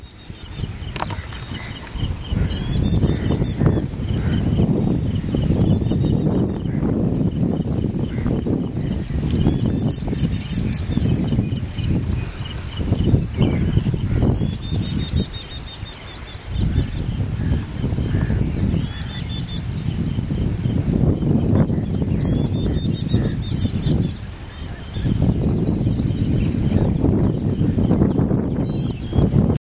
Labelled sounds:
Ashy Prinia (Prinia socialis)
- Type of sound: call
- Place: Durgapur, Bardhaman, West Bengal, India
- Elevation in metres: 80
- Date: 2014-06-02 09:30